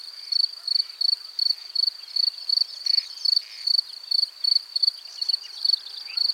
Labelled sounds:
Corn Crake (Crex crex)
- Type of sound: call, song
- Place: Gmina Słońsk, sulęciński, lubuskie, Poland
- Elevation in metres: 10
- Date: 2016-05-28 21:30